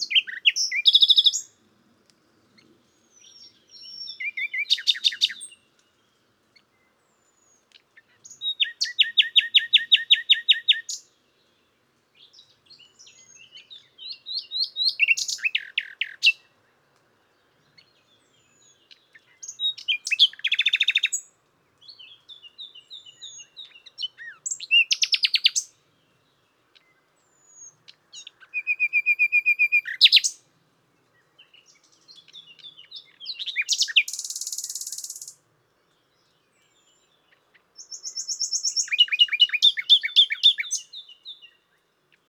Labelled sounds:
Common Nightingale (Luscinia megarhynchos)
- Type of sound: song